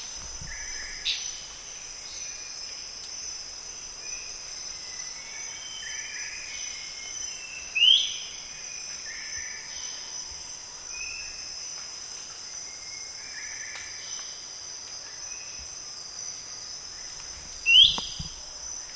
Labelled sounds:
Horsfield's Babbler (Malacocincla sepiaria)
- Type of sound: call
- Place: Tabin Wildlife Preserve, Lahad Datu, Sabah, Malaysia
- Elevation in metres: 280
- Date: 2013-08-24 10:00